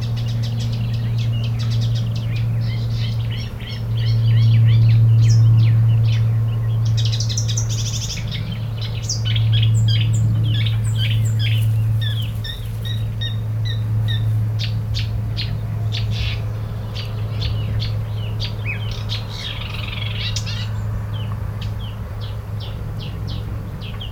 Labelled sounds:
Marsh Warbler (Acrocephalus palustris)
- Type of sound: song